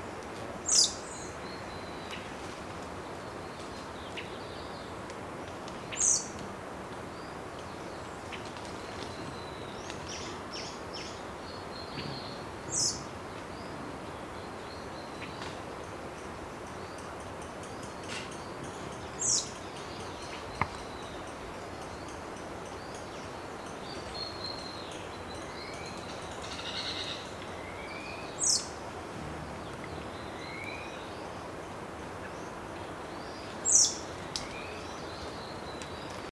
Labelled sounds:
Chiguanco Thrush (Turdus chiguanco)
- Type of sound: call
- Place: Bosque Cachil, Peru
- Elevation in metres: 2500
- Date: 2010-07-17 06:30